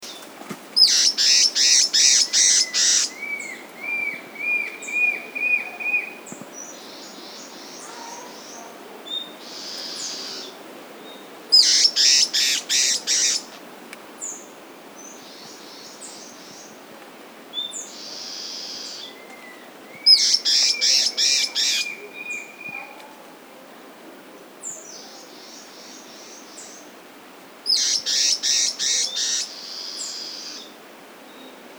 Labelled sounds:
Rufous-tailed Antbird (Drymophila genei)
- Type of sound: song
- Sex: male
- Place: Serra do Brigadeiro State Park, Araponga, Minas Gerais, Brazil
- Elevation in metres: 1570
- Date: 2012-07-21 12:09
- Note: In the trail to "Pico do Boné". Small clumps of bamboo